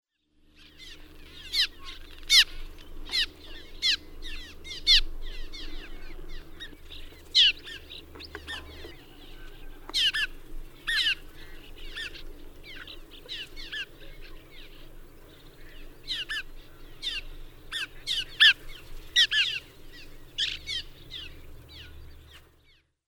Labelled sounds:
American Cliff Swallow (Petrochelidon pyrrhonota)
- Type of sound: flight call
- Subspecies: pyrrhonota
- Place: California: Sierraville, United States
- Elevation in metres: 1675